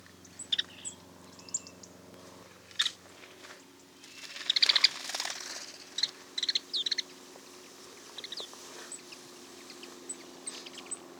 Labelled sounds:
Lapland Longspur (Calcarius lapponicus)
- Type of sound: birds on a perch then taking off, call, flight call
- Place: Baie d'Authie, France
- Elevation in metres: 0
- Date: 2020-10-18 07:30